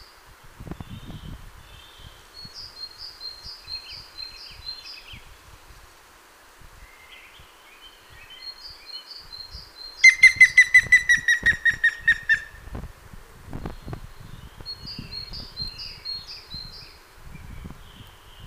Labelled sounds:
Grey-headed Woodpecker (Picus canus)